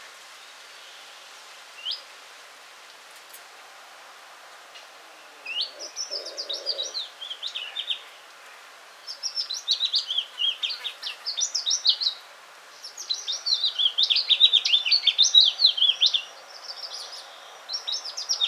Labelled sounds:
Willow Warbler (Phylloscopus trochilus)
- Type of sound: call, song
- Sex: male
- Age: adult
- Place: Montpellier, Hérault, Occitanie, France
- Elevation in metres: 40
- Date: 2024-04-22 09:01